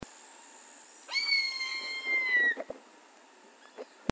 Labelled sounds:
Savanna Hawk (Buteogallus meridionalis)
- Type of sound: call
- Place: Hato Pinero, West End, Cojedes, Venezuela
- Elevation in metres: 70
- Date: 2008-01-27 17:00
- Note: Call given from perched bird that took flight just after